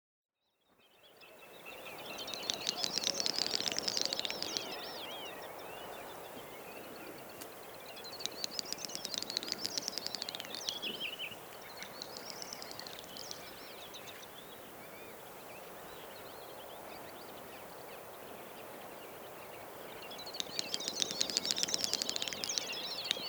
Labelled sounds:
Great Snipe (Gallinago media)
- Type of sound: lekking display male
- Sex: male
- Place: Rindal, Møre og Romsdal, Norway
- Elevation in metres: 420
- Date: 2016-06-01 00:46
- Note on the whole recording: About 20 birds were active in the lekking- unfiltered- sound of streaming water in the background